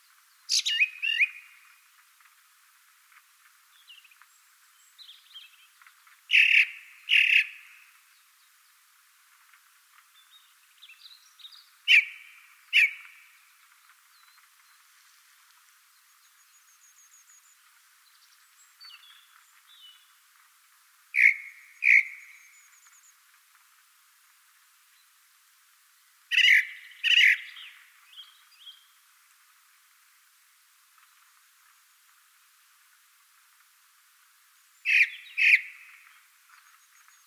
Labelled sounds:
Ring Ouzel (Turdus torquatus)
- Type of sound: song